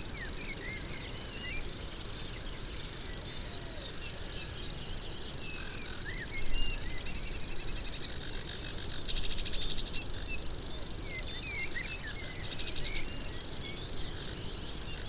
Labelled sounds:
Common Grasshopper Warbler (Locustella naevia)
- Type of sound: song